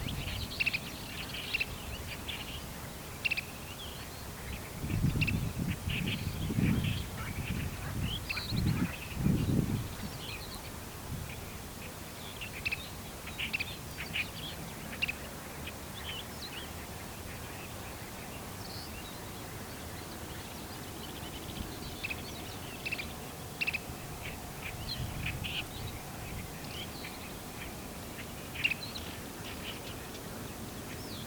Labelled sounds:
Kentish Plover (Charadrius alexandrinus)
- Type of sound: call